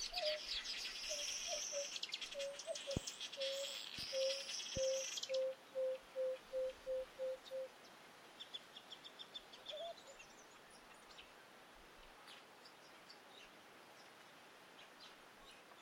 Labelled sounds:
Black-billed Wood Dove (Turtur abyssinicus)
- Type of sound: song